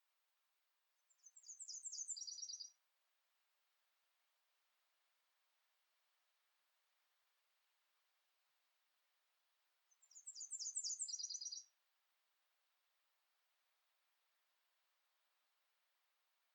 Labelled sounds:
Nashville Warbler (Leiothlypis ruficapilla)
- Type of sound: song
- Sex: male
- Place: Unorganized South Nipissing District (near Sproule Township), Nipissing District, Ontario, Canada
- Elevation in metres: 420
- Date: 2019-06-30 15:30